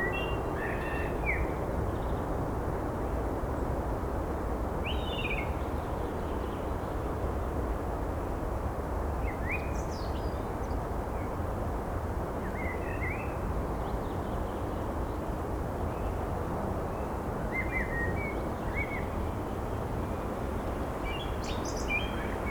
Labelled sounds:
Song Thrush (Turdus philomelos)
- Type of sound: song